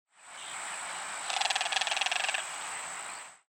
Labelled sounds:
Crested Caracara (Caracara plancus)
- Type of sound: call
- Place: Viera Wetlands, Florida, United States
- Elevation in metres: 10
- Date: 2014-04-20 10:02